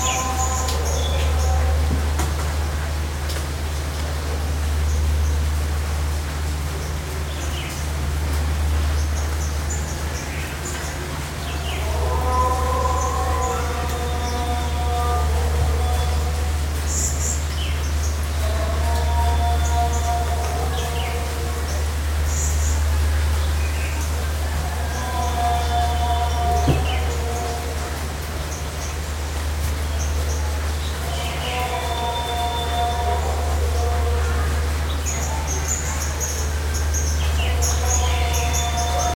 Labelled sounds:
Andaman Flowerpecker (Dicaeum virescens)
- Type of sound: call, flight call
- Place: Port Blair, South Andaman, Andaman and Nicobar Islands, India
- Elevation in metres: 30
- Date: 2019-08-12 07:30